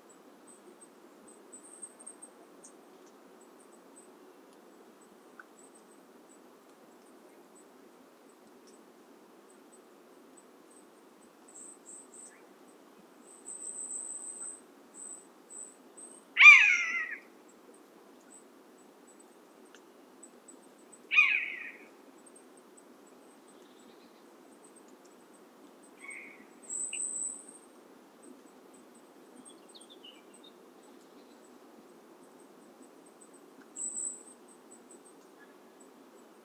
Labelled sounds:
Common Buzzard (Buteo buteo)
- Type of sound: call